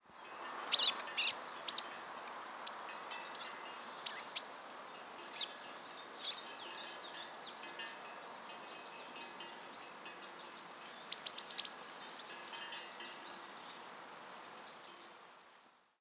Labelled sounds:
Coal Tit (Periparus ater)
- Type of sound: alarm call
- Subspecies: vieirae
- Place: Puerto de Navacerrada, Cercedilla, Comunidad de Madrid, Spain
- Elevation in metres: 1700
- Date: 2016-08-19 11:30
- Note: A bird apparently scared by my presence. High-pass filtered (1500Hz, 6dB)